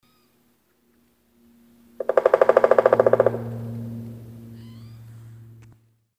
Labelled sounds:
Pileated Woodpecker (Dryocopus pileatus)
- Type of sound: drumming
- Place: Bow, Skagit County, Washington, United States
- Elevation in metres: 30
- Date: 2016-04-25 20:00
- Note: Recorded at very close range near the point of Samish Island, Washington at 7:54pm on a Samsung Note 3 android. Initially heard the drumming from a distance as it reverberated through the forest. Ultimately tracked down the Pileated. The distance was approximately 20 feet from the dead tree and the Pileated Woodpecker was approximately 30 feet high. Photos were also obtained. You can hear a small propeller plane in the background. Cleanup in Adobe Audition